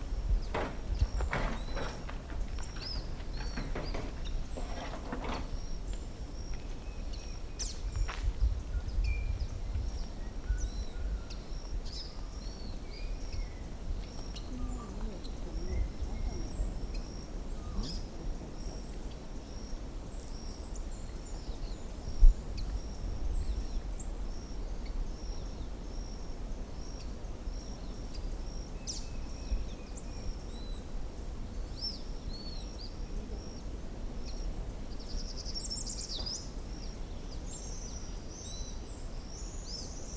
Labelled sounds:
Rufous-thighed Kite (Harpagus diodon)
- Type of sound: song